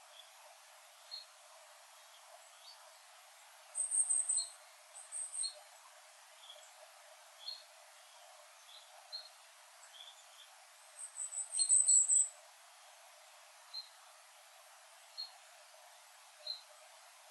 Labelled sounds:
Goldcrest (Regulus regulus)
- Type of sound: call